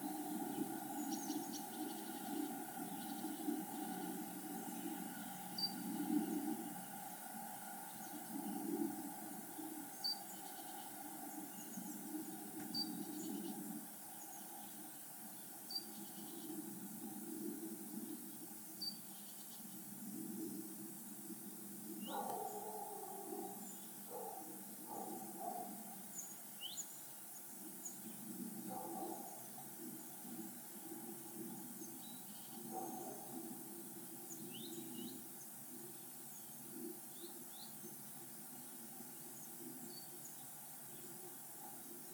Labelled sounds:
Great Tit (Parus major)
- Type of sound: call
- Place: Bobingen / Schwettinger -in Bayern, Germany
- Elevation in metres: 516
- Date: 2021-12-26